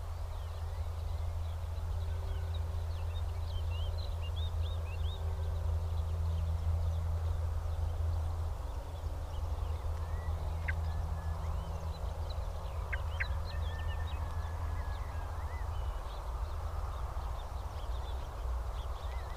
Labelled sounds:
Common Blackbird (Turdus merula)
- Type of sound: call